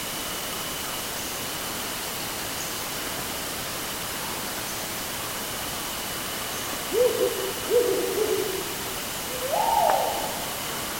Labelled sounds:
African Wood Owl (Strix woodfordii)
- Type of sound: call